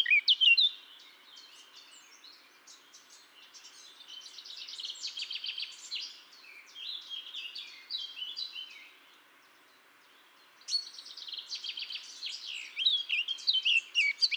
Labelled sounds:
Eurasian Blackcap (Sylvia atricapilla)